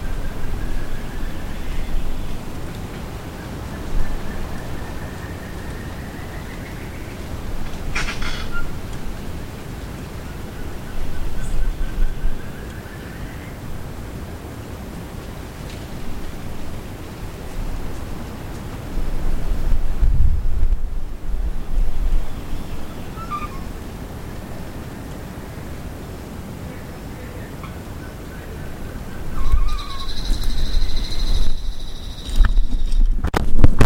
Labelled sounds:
Blood-colored Woodpecker (Veniliornis sanguineus)
- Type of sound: song